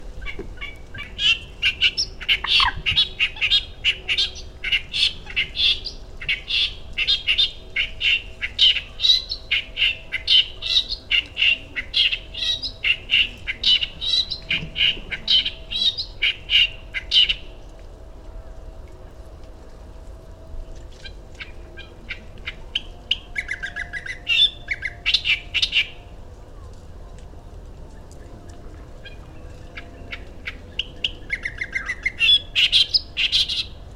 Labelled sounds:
Clamorous Reed Warbler (Acrocephalus stentoreus)
- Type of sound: song
- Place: Emek Hulah, Tzfat, North District, Israel
- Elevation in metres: 60
- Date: 2019-03-26 11:00